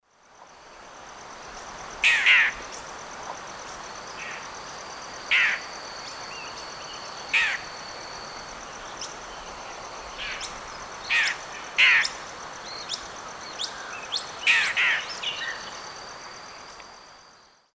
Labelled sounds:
Long-tailed Mockingbird (Mimus longicaudatus)
- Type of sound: call
- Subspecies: albogriseus
- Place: Loja: 4 km S of El Empalme, Ecuador
- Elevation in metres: 630